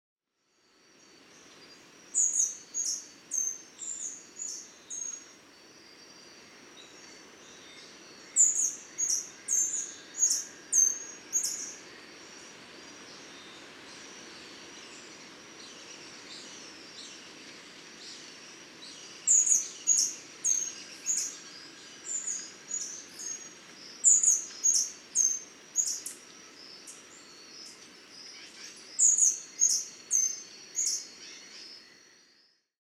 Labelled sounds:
Rufous-tailed Hummingbird (Amazilia tzacatl)